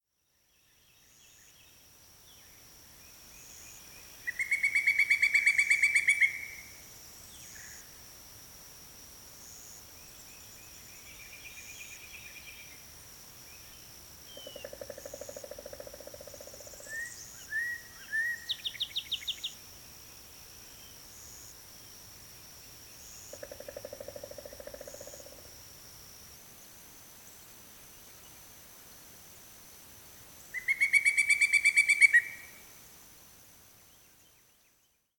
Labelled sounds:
Pileated Woodpecker (Dryocopus pileatus)
- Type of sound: call
- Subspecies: pileatus
- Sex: male
- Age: adult
- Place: Skidaway Island, Chatham County, GA USA, United States
- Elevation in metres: 0
- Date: 2020-06-11 06:30
- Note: Two woodpeckers, one distant vocalizing typical 'wuk' series. Drumming by the distant one. This could be pair contact or territorial encroachment